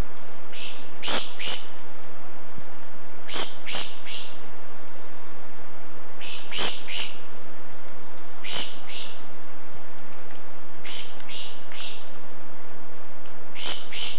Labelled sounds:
Yellow-legged Thrush (Turdus flavipes)
- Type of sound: call